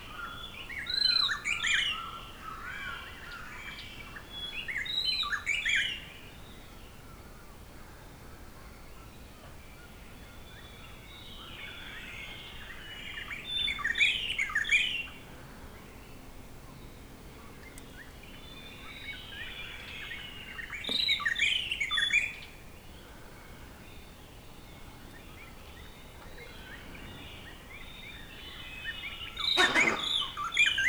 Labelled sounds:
White-browed Robin-Chat (Cossypha heuglini)
- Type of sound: duet, song
- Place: Hell's Gate (near Sulmac Village), Naivasha, Nakuru County, Kenya
- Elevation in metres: 1900
- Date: 2023-10-21 05:30